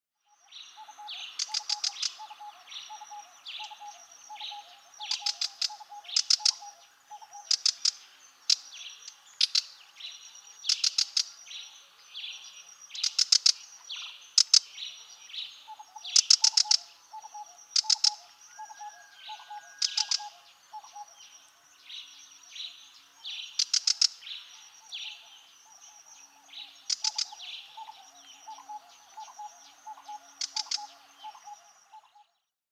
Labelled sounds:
Masked Shrike (Lanius nubicus)